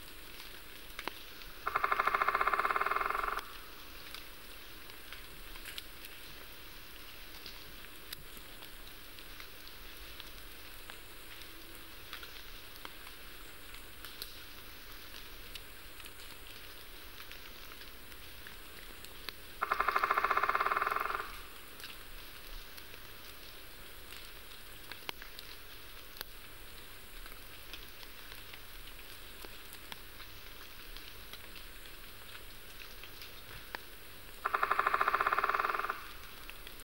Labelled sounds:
White-backed Woodpecker (Dendrocopos leucotos)
- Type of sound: drumming